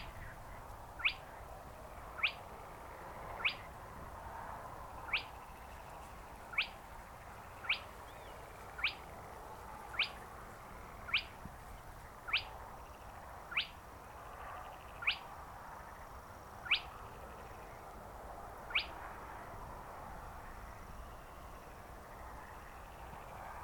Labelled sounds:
Spotted Crake (Porzana porzana)
- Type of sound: song